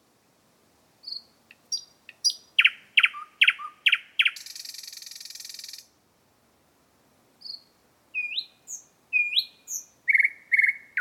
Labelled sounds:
Thrush Nightingale (Luscinia luscinia)
- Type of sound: song